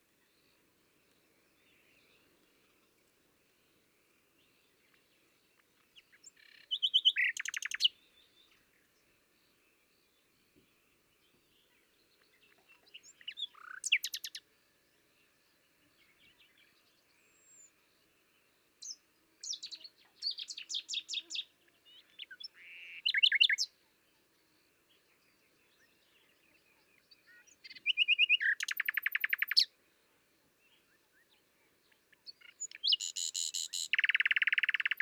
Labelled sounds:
Common Nightingale (Luscinia megarhynchos)
- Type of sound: song